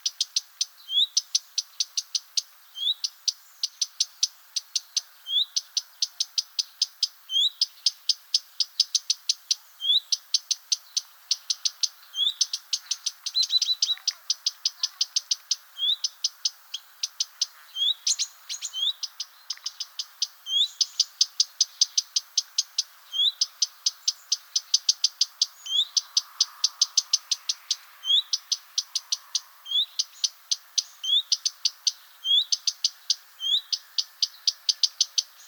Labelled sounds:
Common Redstart (Phoenicurus phoenicurus)